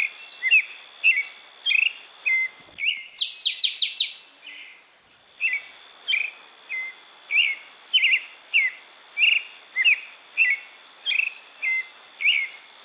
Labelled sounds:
Creamy-bellied Thrush (Turdus amaurochalinus)
- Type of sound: song